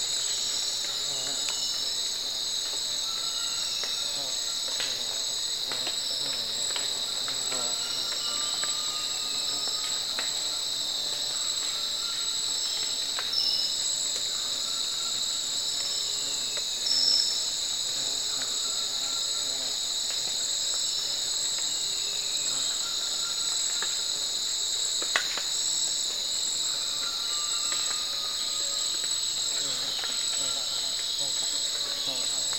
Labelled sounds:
Grey-legged Tinamou (Crypturellus duidae)
- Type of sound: song